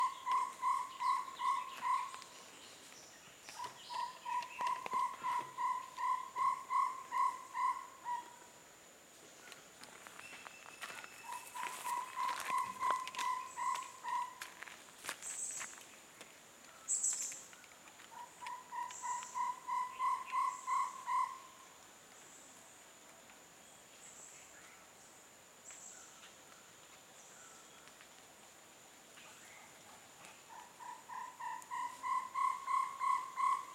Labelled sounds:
Chestnut-backed Owlet (Glaucidium castanotum)
- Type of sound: call
- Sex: female, male
- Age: adult
- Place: Kudawa, Sinharaja, Sri Lanka
- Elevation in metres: 300
- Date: 2020-01-02 09:00